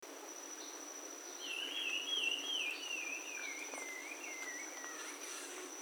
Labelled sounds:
Rufous-browed Peppershrike (Cyclarhis gujanensis)
- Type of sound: song
- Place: Floresta Ombrófila de Transição, Mata da Água Fria, Guaraí, Tocantins, Brazil
- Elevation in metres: 280
- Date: 2014-03-15 09:00